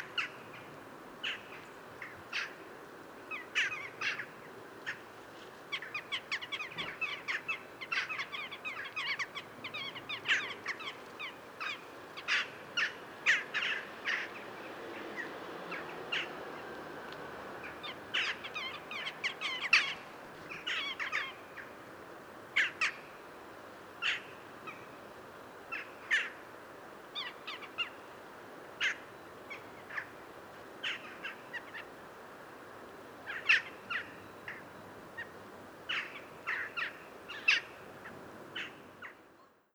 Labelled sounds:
Western Jackdaw (Coloeus monedula)